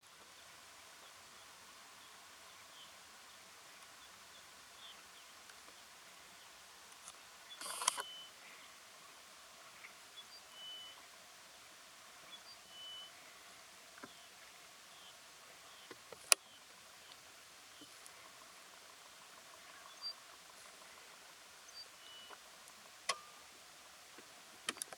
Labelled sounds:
Bar-tailed Lark (Ammomanes cinctura)
- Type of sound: song
- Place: Eastern Province, Saudi Arabia
- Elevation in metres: 260
- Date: 2019-01-26 08:30